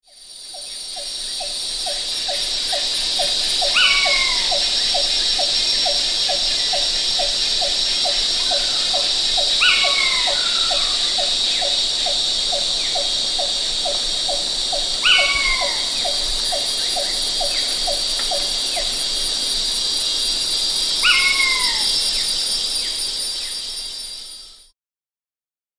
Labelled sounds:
Blue-headed Pitta (Hydrornis baudii)
- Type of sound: call
- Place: Malaysia Mount Kinabalu, Sabah, Borneo, Malaysia
- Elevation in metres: 240